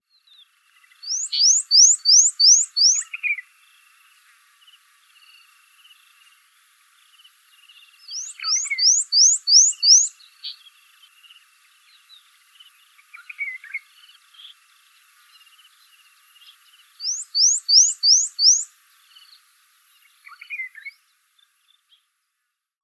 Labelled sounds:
Cape Penduline Tit (Anthoscopus minutus)
- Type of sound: call
- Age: adult
- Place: City of Matlosana (near Klerksdorp), Southern DC, North West, South Africa
- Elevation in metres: 1400
- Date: 2021-12-28 16:30
- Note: Calling from thorn trees along gravel road